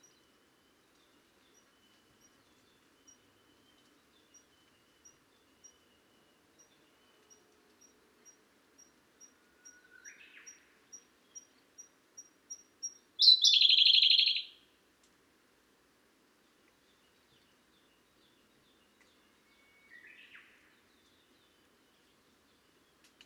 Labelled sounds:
Siberian Blue Robin (Larvivora cyane)
- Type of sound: song